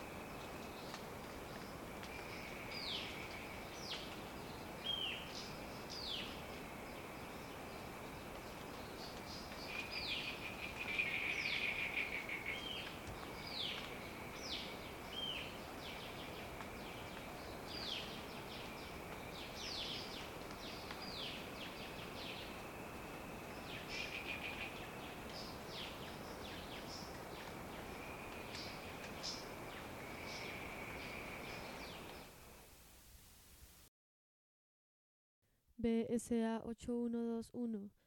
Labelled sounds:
White-capped Tanager (Sericossypha albocristata)